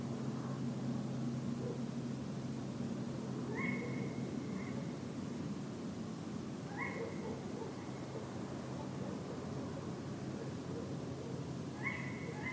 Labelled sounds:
Tawny Owl (Strix aluco)
- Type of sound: call
- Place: Abrantes NFC1, Portugal
- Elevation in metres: 160
- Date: 2018-08-30 04:00